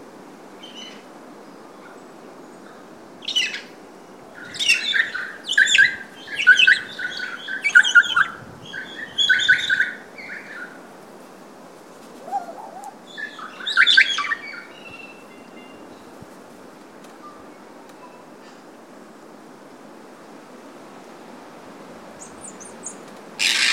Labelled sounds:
New Zealand Kaka (Nestor meridionalis)